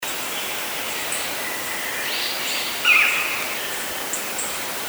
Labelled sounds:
Greater Yellownape (Chrysophlegma flavinucha)
- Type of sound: call
- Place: Mae Ping National Park (Thung Kik), Li District, Lamphun, Thailand
- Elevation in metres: 550
- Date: 2014-03-09 07:30
- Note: One in distance in recently burned, tall deciduous forest along Thung Kik Road